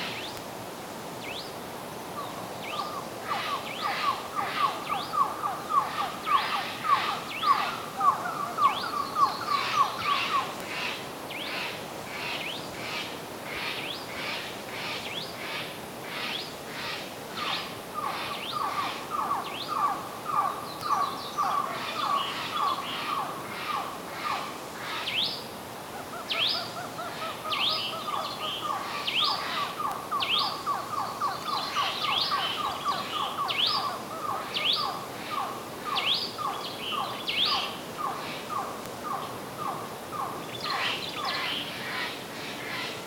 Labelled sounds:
Mountain Trogon (Trogon mexicanus)
- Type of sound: song